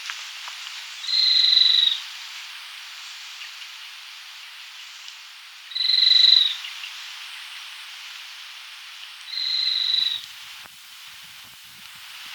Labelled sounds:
Loja Tapaculo (Scytalopus androstictus)
- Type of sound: call
- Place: Cajanuma, Parque Nacional Podocarpus, Loja., Ecuador
- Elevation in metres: 2800
- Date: 1998-03-31 00:00